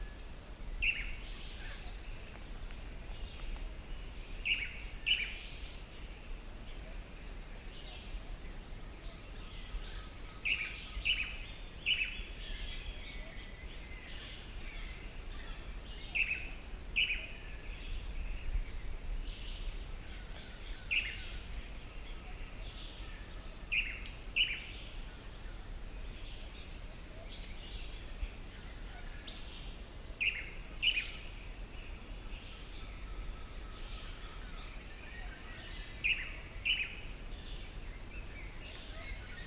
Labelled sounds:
Blue Manakin (Chiroxiphia caudata)
- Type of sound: song